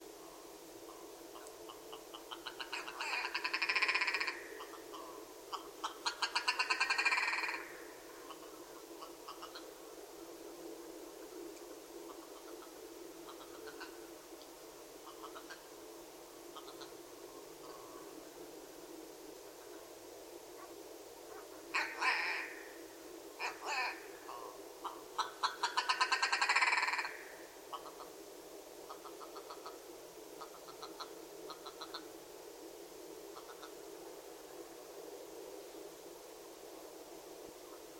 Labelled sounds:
Willow Ptarmigan (Lagopus lagopus)
- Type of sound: call, song
- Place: Straumsbukta SNI, Norway
- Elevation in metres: 10
- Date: 2014-02-19 05:30
- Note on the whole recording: Zoom H6 Telinga stereo on tripod, recorded all night 7 hours